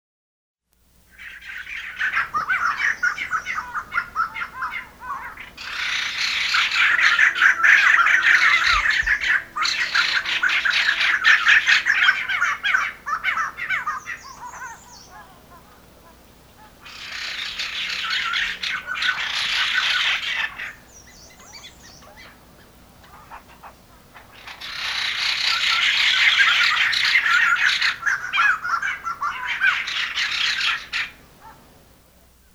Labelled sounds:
White-crested Laughingthrush (Garrulax leucolophus)
- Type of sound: call
- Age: adult
- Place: Nagarjun Forest Reserve (near Ichangunarayan), Bagmati, Central Region, Nepal
- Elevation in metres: 2000
- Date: 1990-03-18 15:15